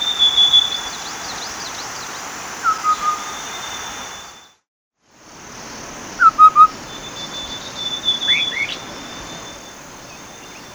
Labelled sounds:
Streak-breasted Scimitar Babbler (Pomatorhinus ruficollis)